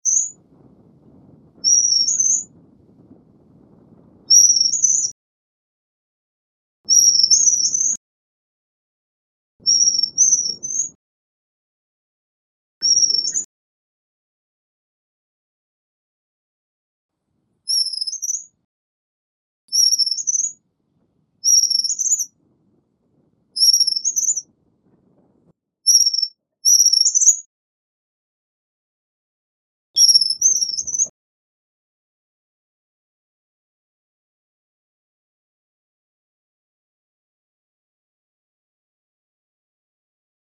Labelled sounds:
Tropical Kingbird (Tyrannus melancholicus)
- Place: Victoria, Victoria, Entre Ríos, Argentina
- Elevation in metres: 50
- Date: 2020-11-19 12:30
- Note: Bird singing on a tree